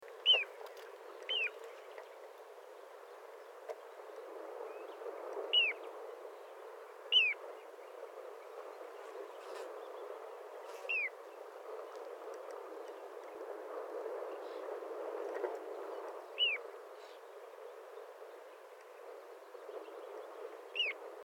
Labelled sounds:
Little Ringed Plover (Charadrius dubius)
- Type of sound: alarm?
- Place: Kijfhoek, Meijendel, Zuid-Holland, Netherlands
- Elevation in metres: 0
- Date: 2009-06-08 12:33
- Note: Bird seen, perched. Location Meijendel s.l